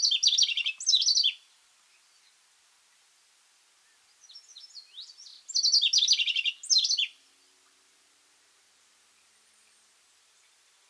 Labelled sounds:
House Wren (Troglodytes aedon)